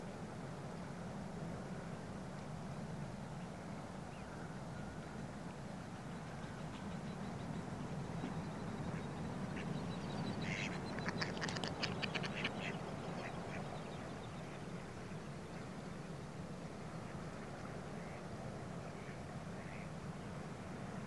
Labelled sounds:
Mallard (Anas platyrhynchos)
- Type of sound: nocturnal flight call
- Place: Derrynafinnia, County Cork, Ireland
- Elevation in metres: 0
- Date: 2022-10-02 00:00